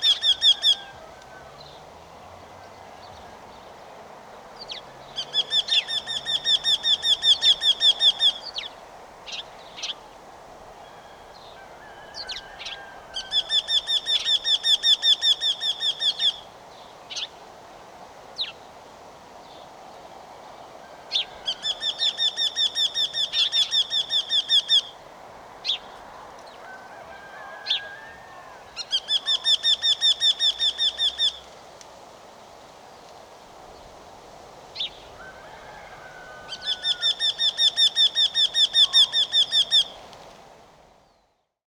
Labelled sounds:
Eurasian Wryneck (Jynx torquilla)
- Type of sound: song